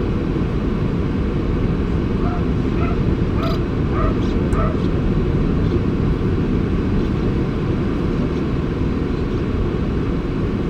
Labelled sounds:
Sand Martin (Riparia riparia)